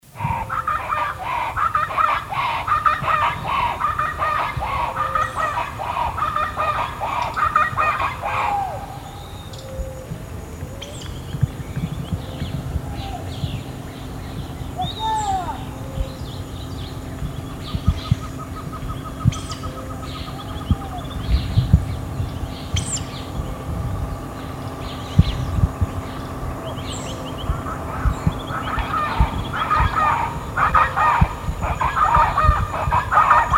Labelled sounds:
Rufous-headed Chachalaca (Ortalis erythroptera)
- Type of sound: call
- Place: Manabí: Río Ayampe, Ecuador
- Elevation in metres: 50
- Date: 2001-05-18 11:30